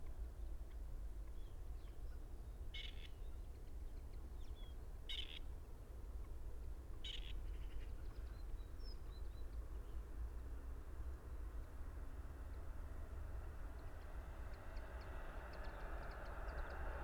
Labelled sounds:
Grey Partridge (Perdix perdix)
- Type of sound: call
- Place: Ryedale District, (near Weaverthorpe), North Yorkshire, England, United Kingdom
- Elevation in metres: 100
- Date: 2019-09-18 08:55